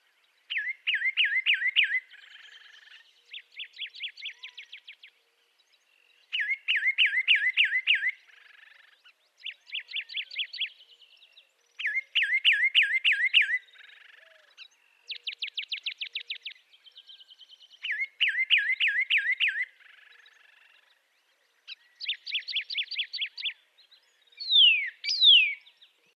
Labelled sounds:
Pyrrhuloxia (Cardinalis sinuatus)
- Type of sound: song